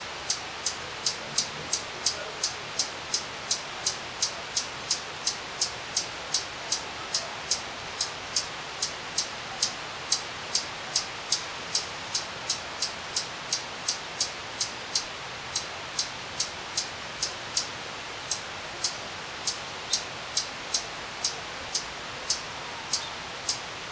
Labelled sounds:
Swallow-tailed Hummingbird (Eupetomena macroura)
- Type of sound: call, song
- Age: adult
- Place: Brotas, Brotas, São Paulo, Brazil
- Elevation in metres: 650
- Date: 2020-12-26 07:30